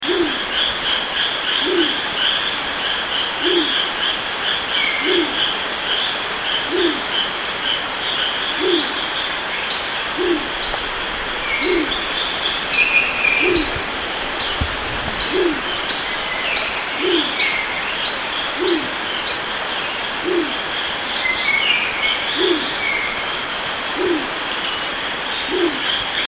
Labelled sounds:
Yellow-breasted Fruit Dove (Ptilinopus occipitalis)
- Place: Hamut Camp #1, Baliuag, Sierra Madre Mountains, Luzon, Philippines
- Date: 2009-05-16 07:00